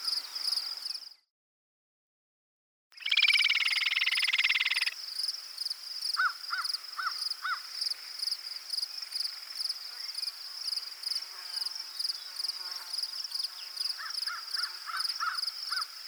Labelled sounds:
Upland Sandpiper (Bartramia longicauda)